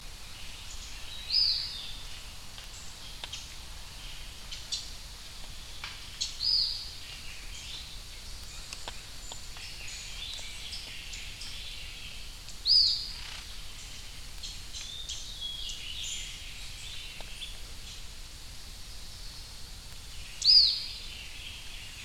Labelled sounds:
Northern Tufted Flycatcher (Mitrephanes phaeocercus)
- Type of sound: call
- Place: Lagos de Montebello, Chiapas, Mexico
- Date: 2003-04-12 08:00
- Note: ID certainty 90%. (Archiv. tape 164 side B track 30 seq. A)